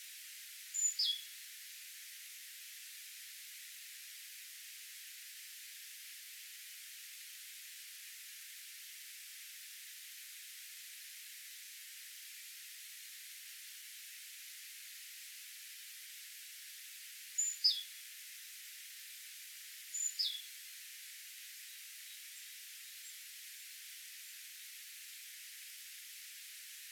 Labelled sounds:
Great Tit (Parus major)
- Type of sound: call